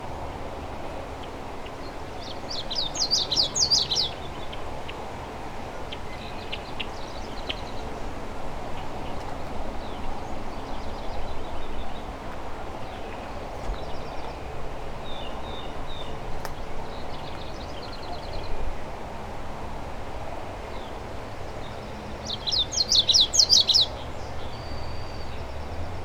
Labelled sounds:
Common Yellowthroat (Geothlypis trichas)
- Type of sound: song
- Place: Poudre Trail - Riverbend Ponds, Fort Collins, Larimer Cty., Colorado, United States
- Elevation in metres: 1495
- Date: 2012-05-06 06:48
- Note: bird was seen and recorded in a shrubby thicket along a watercourse connecting Confluence Pond with the Poudre River